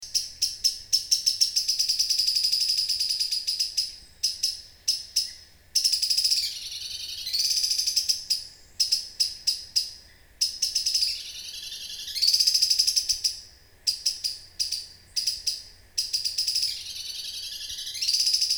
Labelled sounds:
Rufous-breasted Leaftosser (Sclerurus scansor)
- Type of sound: song
- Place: Santos, São Paulo, Brazil
- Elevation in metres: 100
- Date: 2015-06-08 09:00